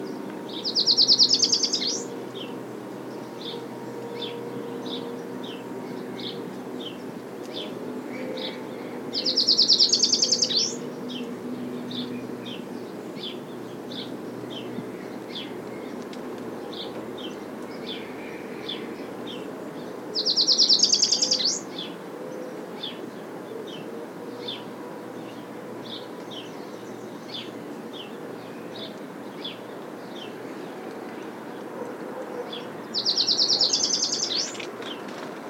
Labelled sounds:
Rufous-crowned Sparrow (Aimophila ruficeps)
- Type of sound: song
- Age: adult
- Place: East Loma Alta Drive, Altadena, Los Angeles County, California, United States
- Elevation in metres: 460
- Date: 2020-06-05 17:32
- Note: Songs recorded in a small patch of chaparral in an area surrounded by houses. Equipment: Sony PCM-M10, Sennheiser ME62, and a Telinga 22 inch parabola hand-held